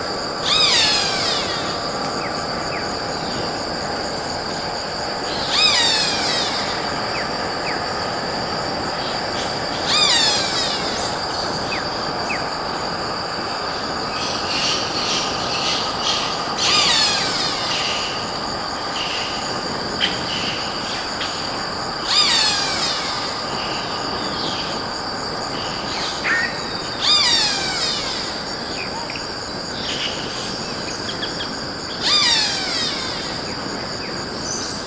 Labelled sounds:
Slender-billed Kite (Helicolestes hamatus)
- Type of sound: song
- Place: Macapá, Macapá, State of Amapá, Brazil
- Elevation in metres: 20
- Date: 2016-03-20 09:00